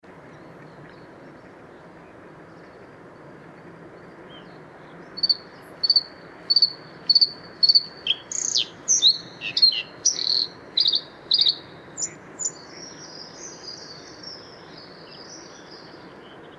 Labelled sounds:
Bluethroat (Luscinia svecica)
- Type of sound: song
- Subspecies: cyanecula
- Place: Deggendorf (near Moos), Lower Bavaria, Bavaria, Germany
- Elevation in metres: 320
- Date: 2014-04-06 05:30